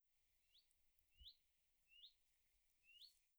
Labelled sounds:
Willow Warbler (Phylloscopus trochilus)
- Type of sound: call
- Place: Bollnäs Municipality, Gävleborgs län, Sweden
- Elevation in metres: 220
- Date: 2022-04-30 18:30